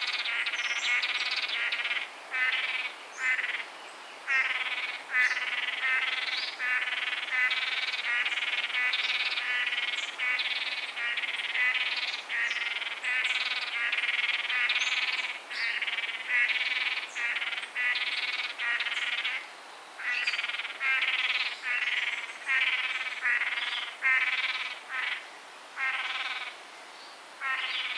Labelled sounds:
Blue-backed Manakin (Chiroxiphia pareola)
- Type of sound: song